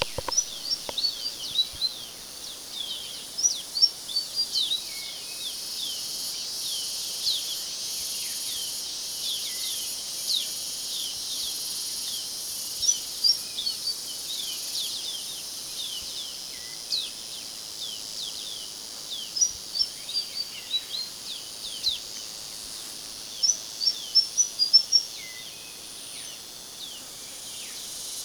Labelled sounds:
Arafura Fantail (Rhipidura dryas)
- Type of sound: song
- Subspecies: elegantula
- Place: Elo village area, Sermata Island, Maluku Barat Daya, Maluku, Indonesia
- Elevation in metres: 100
- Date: 2010-11-03 19:00